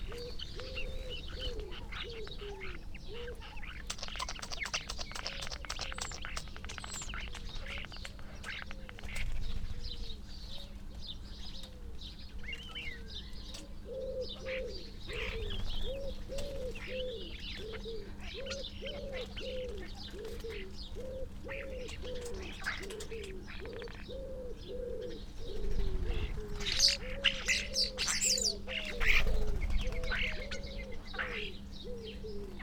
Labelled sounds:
Common Starling (Sturnus vulgaris)